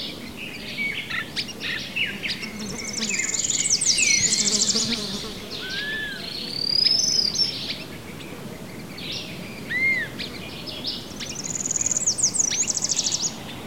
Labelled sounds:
Tropical Parula (Setophaga pitiayumi)
- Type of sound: song